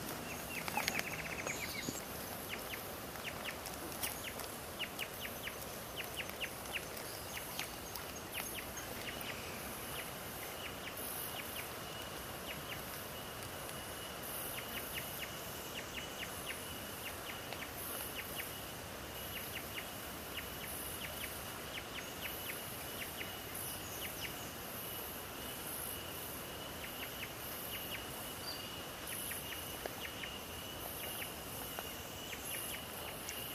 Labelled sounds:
Rufous-margined Antwren (Herpsilochmus rufimarginatus)
- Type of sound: song
- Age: adult
- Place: PN Iguacu, Parana state, Brazil
- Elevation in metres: 220
- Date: 2023-11-22 10:26
- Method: in the hand